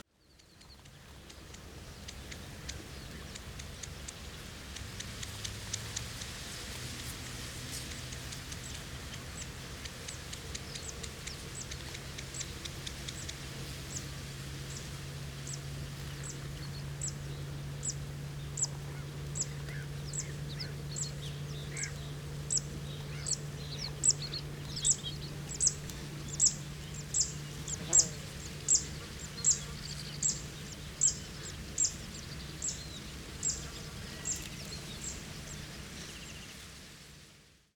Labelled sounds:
Zitting Cisticola (Cisticola juncidis)
- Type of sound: alarm call, call, flight call, song
- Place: Kloosterzande, Hulst, Zeeland, Netherlands
- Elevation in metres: 0
- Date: 2021-06-08 11:49